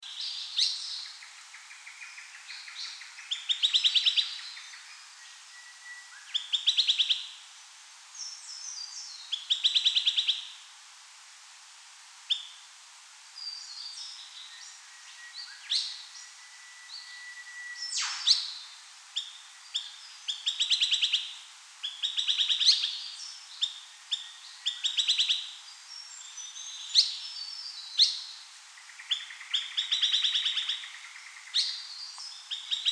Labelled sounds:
Australian Logrunner (Orthonyx temminckii)
- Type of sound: song
- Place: Lamington National Park (near O'reilly), Queensland, Australia
- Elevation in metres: 900
- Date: 1992-12-03 07:10